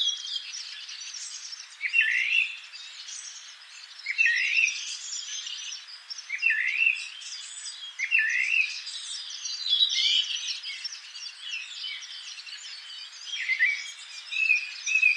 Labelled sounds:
Song Thrush (Turdus philomelos)
- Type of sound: song